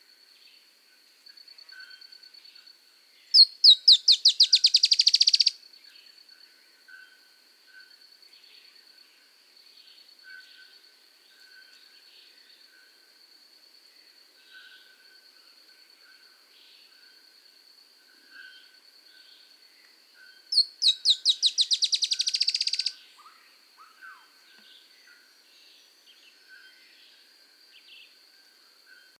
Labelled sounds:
Dusky-tailed Antbird (Drymophila malura)
- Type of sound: song